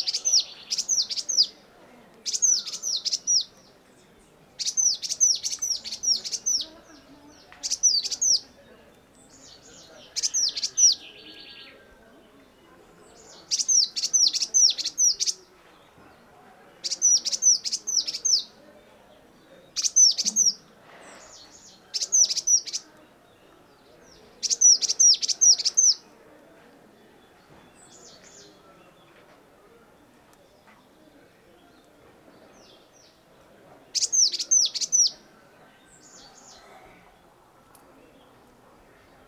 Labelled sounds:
African Blue Tit (Cyanistes teneriffae)
- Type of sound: song